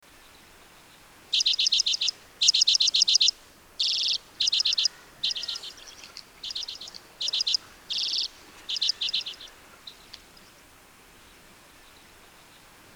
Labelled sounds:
Arctic Redpoll (Acanthis hornemanni)
- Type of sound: song
- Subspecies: exilipes
- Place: Cape Nome, Nome Census Area, Alaska, United States
- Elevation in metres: 100
- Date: 2013-05-22 13:00
- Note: individual #1. Natural vocalization; song in flight from a male bird that was part of a small flock of this species. For the most part they were moving through a small patch of willows surrounded by wet tundra, not far off the ocean. ID of this bird confirmed once it had landed